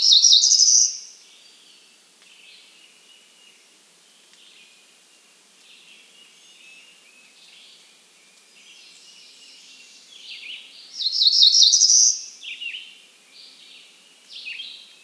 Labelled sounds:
Cerulean Warbler (Setophaga cerulea)
- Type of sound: song